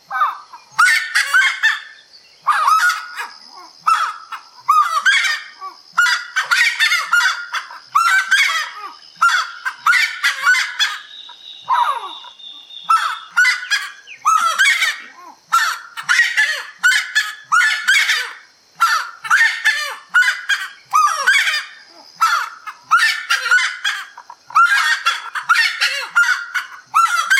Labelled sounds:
Giant Wood Rail (Aramides ypecaha)